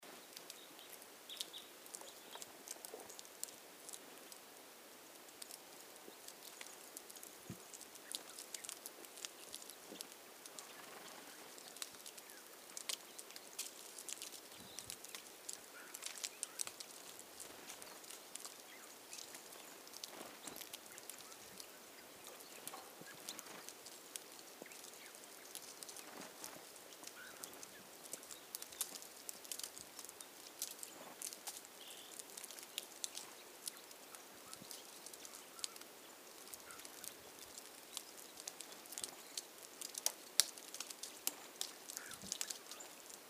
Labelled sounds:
Red Crossbill (Loxia curvirostra)
- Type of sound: flight call
- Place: Barfoot Junction, Chiricahua Mtns, Arizona, United States
- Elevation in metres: 2400
- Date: 2018-01-14 10:22
- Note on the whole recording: Type 2; part of same flock (4th recording of them), now about 10 birds eating (sounds of flaking Douglas Fir cones for most of the recording); some extremely quiet calls as well